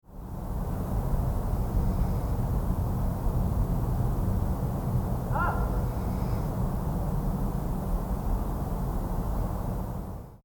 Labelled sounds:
Eurasian Bittern (Botaurus stellaris)
- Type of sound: flight call
- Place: Pihlajamäki, Helsinki, Uusimaa, Finland
- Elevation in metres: 40
- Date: 2020-08-11 23:05
- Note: The sound comes from the "shadow" of an apartment building, so the sound is a little bit strange